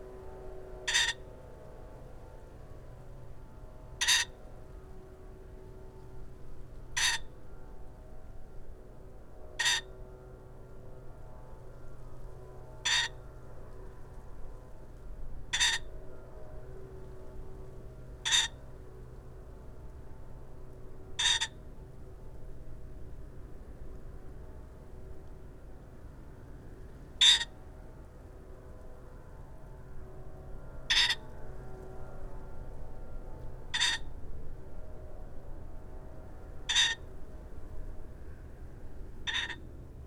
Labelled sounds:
Common Pheasant (Phasianus colchicus)
- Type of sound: call